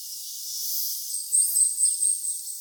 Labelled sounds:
Cape May Warbler (Setophaga tigrina)
- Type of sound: song
- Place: Ernest Oros Nature Preserve, Avenel, New Jersey, United States
- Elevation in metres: 0
- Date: 2021-05-18 06:30